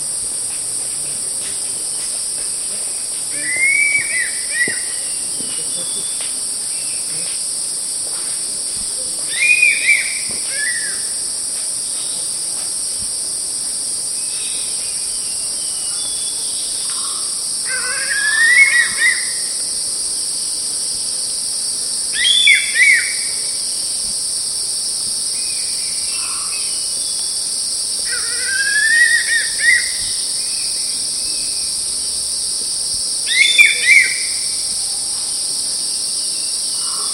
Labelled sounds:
Crested Serpent Eagle (Spilornis cheela)